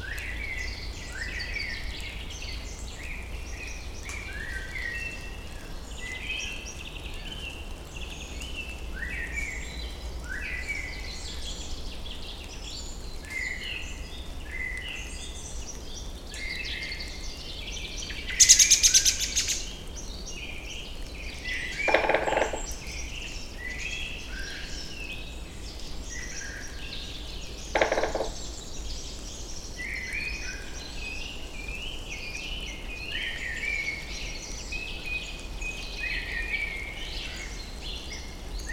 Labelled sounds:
Great Spotted Woodpecker (Dendrocopos major)